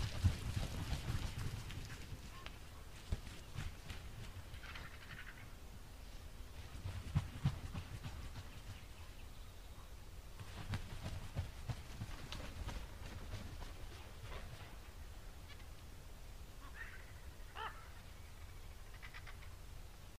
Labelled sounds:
Griffon Vulture (Gyps fulvus)
- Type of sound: call